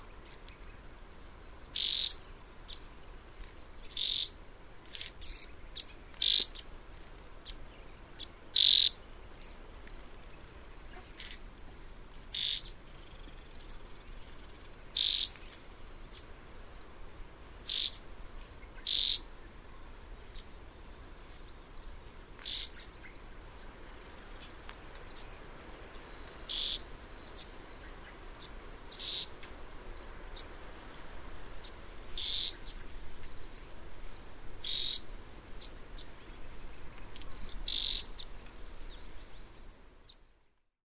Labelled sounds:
Graceful Prinia (Prinia gracilis)
- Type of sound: call